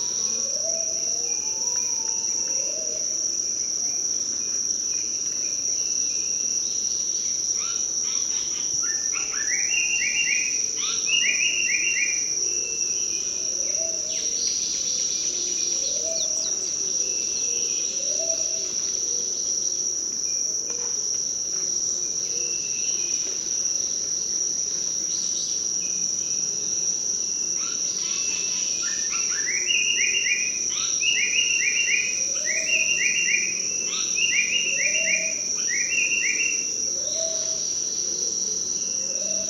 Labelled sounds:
Japanese Paradise Flycatcher (Terpsiphone atrocaudata)